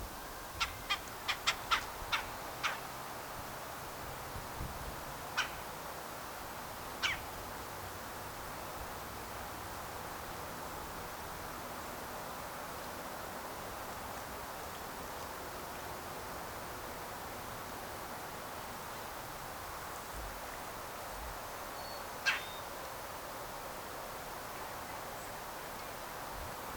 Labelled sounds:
Red-bellied Woodpecker (Melanerpes carolinus)
- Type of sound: call